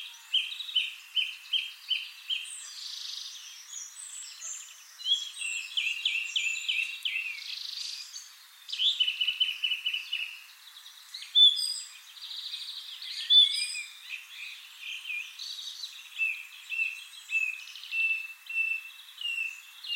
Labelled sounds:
Song Thrush (Turdus philomelos)